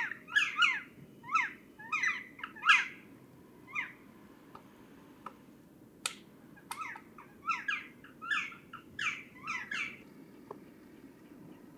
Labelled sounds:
Black Woodpecker (Dryocopus martius)